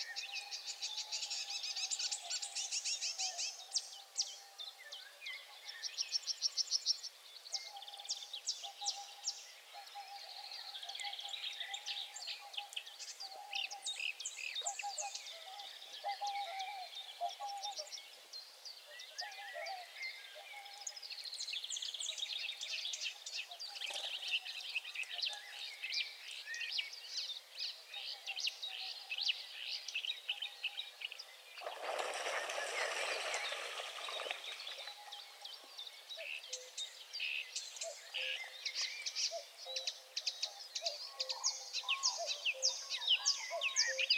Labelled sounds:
Yellowhammer (Emberiza citrinella)